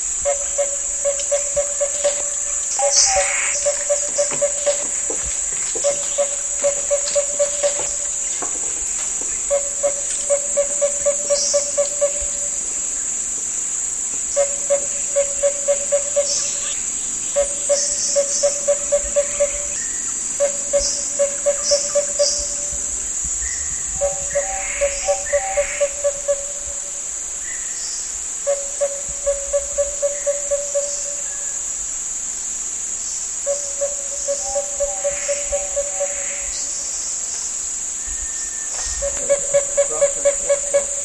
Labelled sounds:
Red-crowned Barbet (Psilopogon rafflesii)
- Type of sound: song
- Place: Klias Forest Reserve, Sabah, Borneo, Malaysia
- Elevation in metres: 30
- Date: 2014-10-31 09:30